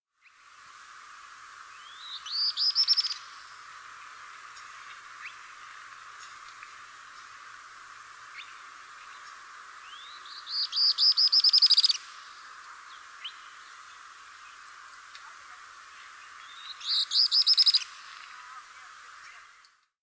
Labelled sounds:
Rusty-fronted Canastero (Asthenes ottonis)
- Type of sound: song
- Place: Huacarpay lake, Cuzco, Peru
- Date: 2009-07-18 08:00
- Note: ID certainty 100%. (Archiv. tape 541 side A track 9 seq. A)